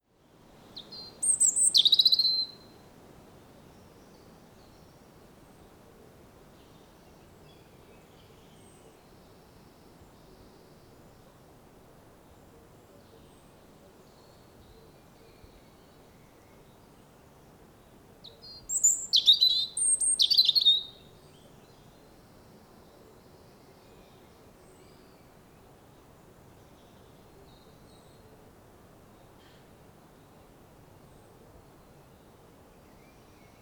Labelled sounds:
European Robin (Erithacus rubecula)
- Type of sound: song
- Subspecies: rubecula
- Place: Lavigerie, Cantal, Auvergne-Rhône-Alpes, France
- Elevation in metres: 1400
- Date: 2017-05-24 09:40